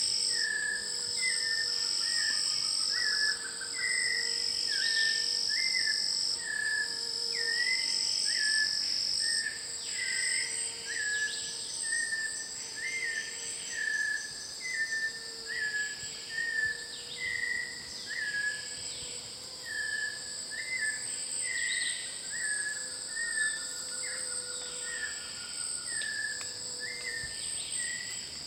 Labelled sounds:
White-necked Thrush (Turdus albicollis)
- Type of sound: song
- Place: Saul, Arrondissement of St.-Laurent-du-Maroni, French Guiana
- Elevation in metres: 260
- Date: 2022-12-17 14:00